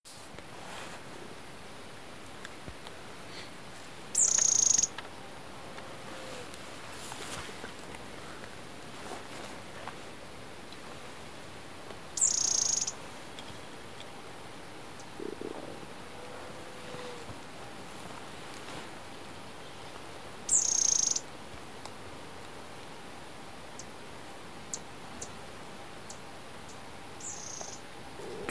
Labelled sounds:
Cinnamon Flycatcher (Pyrrhomyias cinnamomeus)
- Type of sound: song
- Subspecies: assimilis
- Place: Quebrada Sevilla, Sector El Páramo, Magdalena, Colombia
- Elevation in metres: 2500
- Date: 2020-10-26 07:30